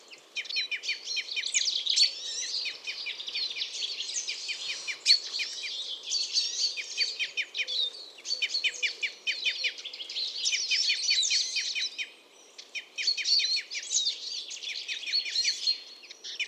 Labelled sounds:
Red Crossbill (Loxia curvirostra)
- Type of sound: alarm call, call, excitement calls
- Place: Saint-Léger-en-Yvelines, Yvelines, Île-de-France, France
- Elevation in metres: 130
- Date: 2021-03-07 08:00